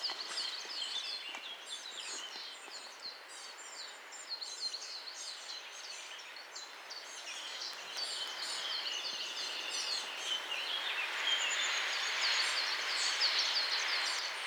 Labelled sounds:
Willow Tit (Poecile montanus)
- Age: juvenile
- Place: Longchaumois, Jura, Bourgogne Franche-Comté, France
- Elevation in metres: 1400
- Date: 2018-06-27 06:30